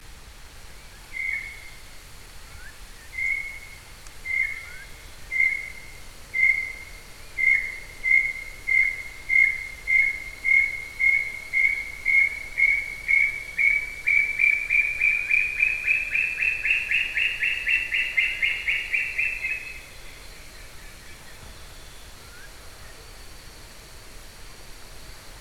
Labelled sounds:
Brown Tinamou (Crypturellus obsoletus)
- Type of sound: song
- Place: Itapoá - Volta Velha, Santa Catarina, Brazil
- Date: 2004-08-09 18:00
- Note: ID certainty 100%. (Archiv. tape 333 side B track 48 seq. A)